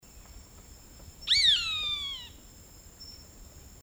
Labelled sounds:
Roadside Hawk (Rupornis magnirostris)
- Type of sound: call
- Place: 17km NW Pedro Vicente Maldonado, Pichincha, Ecuador
- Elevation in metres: 300
- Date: 1997-07-12 07:20
- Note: Natural call from bird in Acacia-like tree (about 25-30m). Mate nearby